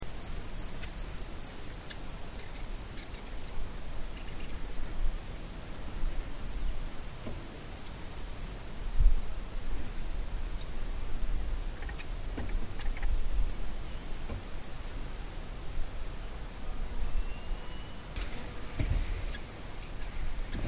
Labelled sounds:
Cape Penduline Tit (Anthoscopus minutus)
- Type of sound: call
- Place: Aberdeen Plain, Western District, Eastern Cape, South Africa
- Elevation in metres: 650
- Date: 2016-01-02 06:00